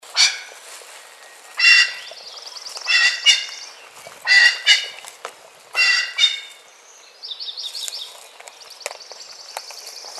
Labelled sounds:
Lady Amherst's Pheasant (Chrysolophus amherstiae)
- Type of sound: call
- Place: Wawu Shan (entrance road), Sichuan, China
- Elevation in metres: 1600
- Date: 2006-05-01 07:30